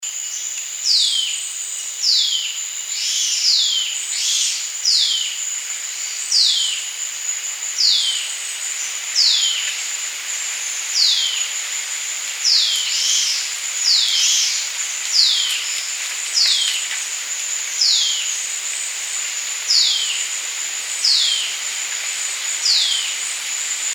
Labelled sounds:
Fulvous Shrike-Tanager (Lanio fulvus)
- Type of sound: call
- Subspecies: fulvus
- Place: Rio Grande, Sierra de Imataca, Bolívar, Venezuela
- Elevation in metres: 280
- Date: 2005-10-18 11:00